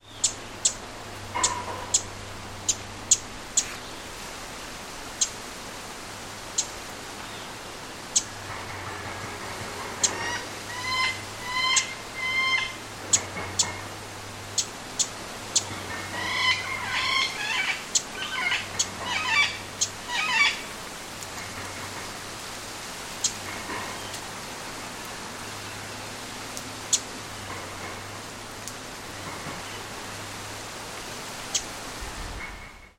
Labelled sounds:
Wilson's Warbler (Cardellina pusilla)
- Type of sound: call
- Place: Mastic Trail, Grand Cayman, Cayman Islands, United Kingdom
- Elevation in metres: 10
- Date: 2017-02-21 10:30